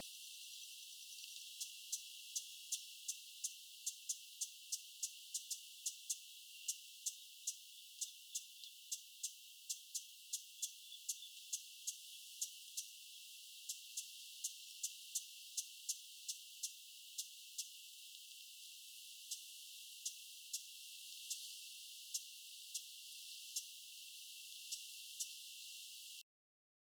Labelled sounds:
Blue-tailed Emerald (Chlorostilbon mellisugus)
- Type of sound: song
- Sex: female
- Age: adult
- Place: Las Malvinas, Falcón, Venezuela
- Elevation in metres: 10
- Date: 2023-11-20 09:00